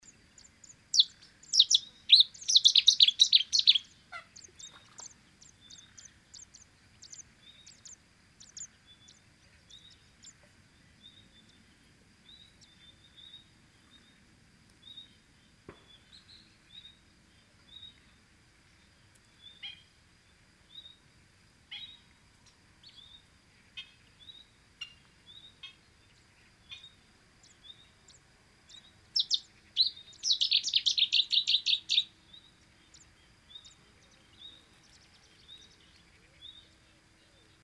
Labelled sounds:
Cetti's Warbler (Cettia cetti)
- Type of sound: song
- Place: Torres de Segre, Segrià, Catalunya, Spain
- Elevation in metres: 120
- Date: 2023-08-20 10:00